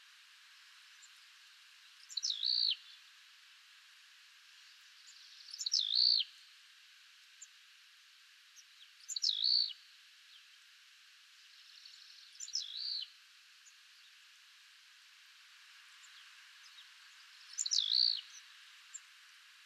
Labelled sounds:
Mexican Chickadee (Poecile sclateri)